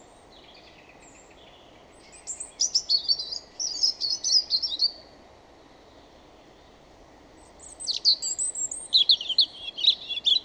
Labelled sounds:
European Robin (Erithacus rubecula)
- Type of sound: song